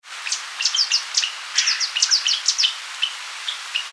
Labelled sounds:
Streak-capped Antwren (Terenura maculata)
- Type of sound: song
- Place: Yaguarete Forest, Paraguay
- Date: 2000-08-11